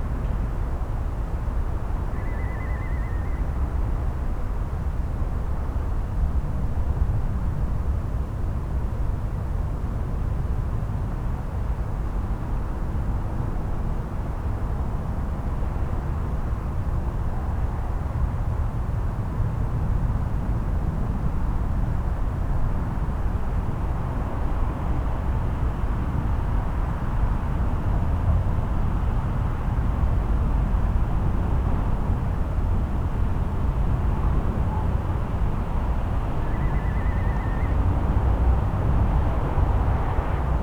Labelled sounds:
Western Barn Owl (Tyto alba)
- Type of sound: nocturnal flight call
- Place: Fléron, Liège, Wallonie, Belgium
- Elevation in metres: 200
- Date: 2024-03-21 21:11